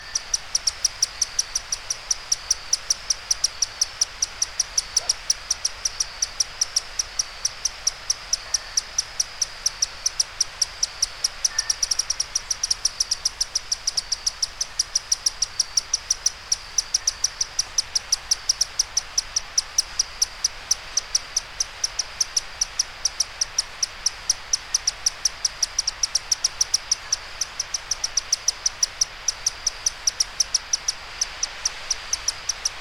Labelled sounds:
Violet-capped Woodnymph (Thalurania glaucopis)
- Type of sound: ID certainty 100%. (Archiv. tape 323 side B track 9 seq. A)
- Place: Ubatuba - Fazenda Capricornio, Sao Paulo, Brazil
- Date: 2004-07-23 16:15
- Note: ID certainty 100%. (Archiv. tape 323 side B track 9 seq. A)